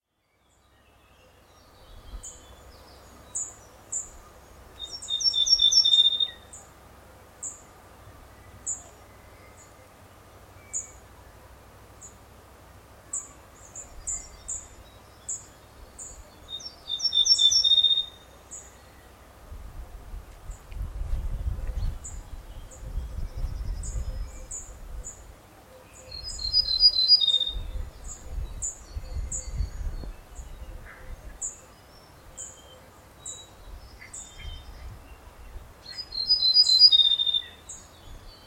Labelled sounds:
Ortolan Bunting (Emberiza hortulana)
- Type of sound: song
- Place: Gmina Długołęka (near Szczodre), wrocławski, Województwo dolnośląskie, Poland
- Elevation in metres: 130
- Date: 2015-04-29 17:00